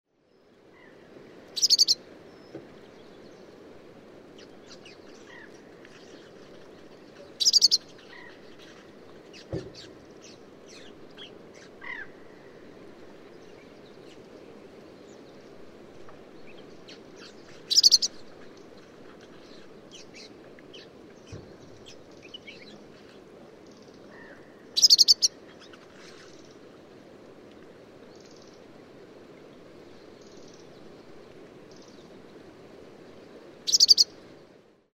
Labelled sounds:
Shining Sunbird (Cinnyris habessinicus)
- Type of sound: call
- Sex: male
- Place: Wadi Darbat, Dhofar, Oman
- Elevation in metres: 280
- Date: 2014-01-04 10:38
- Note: Male bird sitting in a sunny spot in low vegetation, preening, looking up and calling in between. Recording Equipment: Telinga Pro 7 Stereo Dat Mic, Sounddevices 702